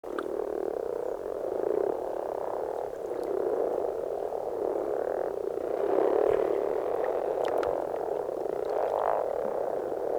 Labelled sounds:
Common Frog (Rana temporaria)
- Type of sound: advertisement call
- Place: Viktoriya, Gorod Cheboksary, Chuvashia Republic, Russian Federation
- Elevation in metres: 120
- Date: 2019-04-21 09:30